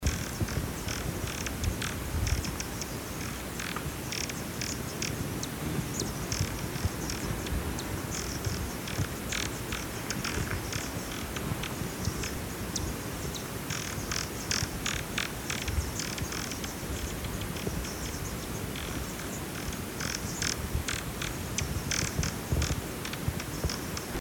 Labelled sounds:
Sparkling Violetear (Colibri coruscans)
- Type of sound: song, nuptial song
- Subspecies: coruscans
- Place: Loja: Celica mts.: w-slope between Celica and Guachanamá, Ecuador
- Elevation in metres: 2450
- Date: 1991-04-11 17:30